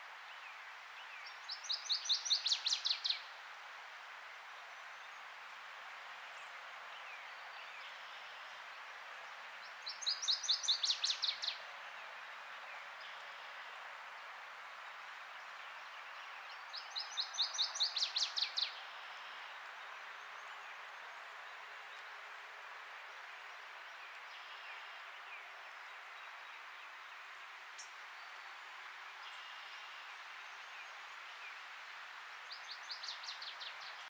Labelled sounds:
Northern Waterthrush (Parkesia noveboracensis)